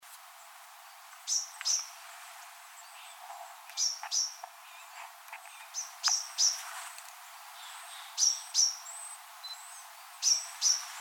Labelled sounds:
Chinese Beautiful Rosefinch (Carpodacus davidianus)
- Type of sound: call
- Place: Guancen Mountains in Wuzhai, Xinzhou Shi, Shanxi Sheng, China
- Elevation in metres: 2300
- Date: 2021-08-07 07:30